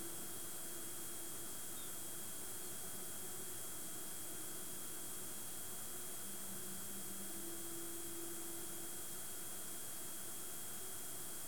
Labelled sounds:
Pallas's Mastiff Bat (Molossus molossus)
- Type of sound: echolocation